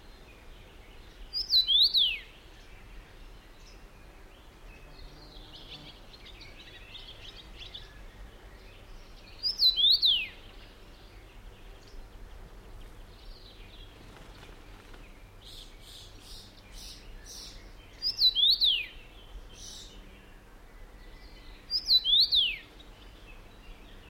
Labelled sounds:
Common Rosefinch (Carpodacus erythrinus)
- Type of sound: song